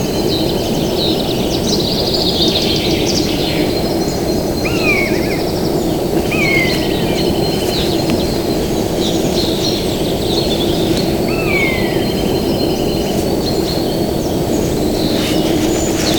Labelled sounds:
Common Chaffinch (Fringilla coelebs)
- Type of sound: call
- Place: Gmina Supraśl (near Woronicze), białostocki, podlaskie, Poland
- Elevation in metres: 160
- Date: 2019-03-07 09:00
- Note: Identity unknown